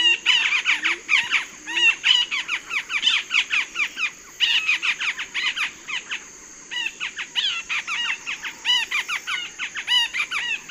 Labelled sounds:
Biak Paradise Kingfisher (Tanysiptera riedelii)
- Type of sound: call